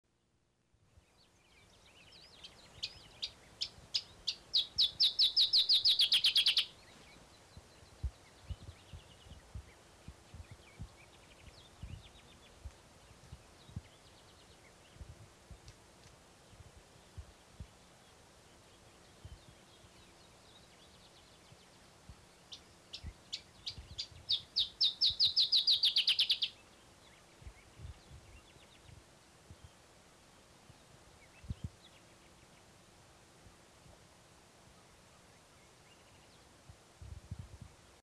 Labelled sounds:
Black-crested Warbler (Myiothlypis nigrocristata)
- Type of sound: song
- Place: Fusagasuga, Vereda San Miguel, cerca al nacimiento del rio Chocho, Colombia
- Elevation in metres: 2510
- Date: 2006-12-12 07:12